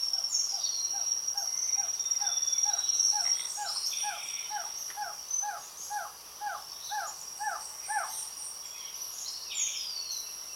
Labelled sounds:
Ecuadorian Trogon (Trogon mesurus)
- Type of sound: song
- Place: Colibri Trail, Rio Ayampe Reserve, Manabí Province, Ecuador
- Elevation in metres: 30
- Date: 2021-12-29 07:30